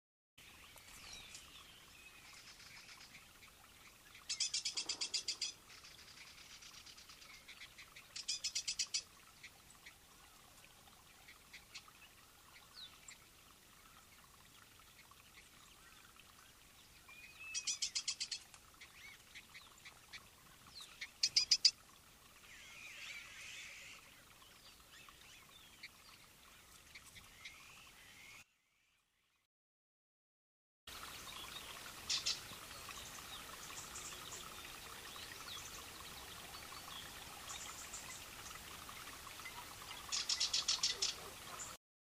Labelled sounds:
Sardinian Warbler (Curruca melanocephala)
- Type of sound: call
- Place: arroyo algarbe, hinojos, huelva, andalucía, Spain
- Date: 2015-12-10